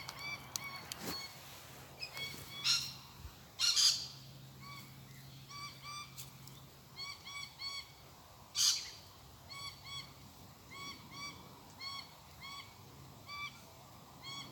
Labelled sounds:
Yellow-throated Miner (Manorina flavigula)
- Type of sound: song
- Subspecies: lutea
- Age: adult
- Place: Batchelor, Coomalie Shire, Northern Territory, Australia
- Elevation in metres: 110
- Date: 2021-08-21 16:50
- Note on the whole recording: calls from one bird mobbing a pair of Pacific Bazas (a flock of some six birds had been mobbing the bazas at first, but then dispersed, leaving a single tenacious mobber); same recording as XC670820